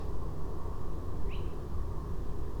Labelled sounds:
Spotted Crake (Porzana porzana)
- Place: Norwich, Norfolk, England, United Kingdom
- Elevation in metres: 10
- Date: 2022-05-22 02:30